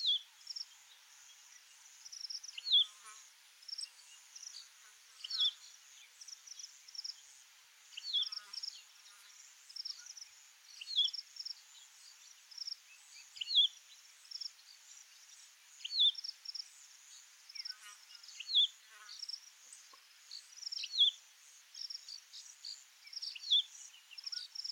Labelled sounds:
Yellow-throated Longclaw (Macronyx croceus)
- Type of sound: call